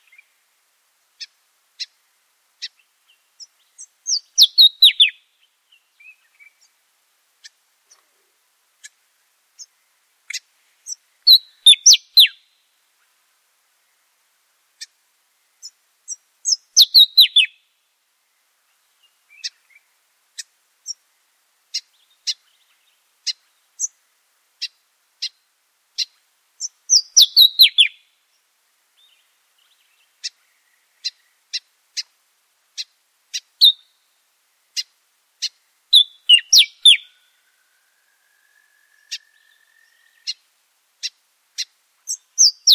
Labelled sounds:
Grey Sunbird (Cyanomitra veroxii)
- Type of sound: song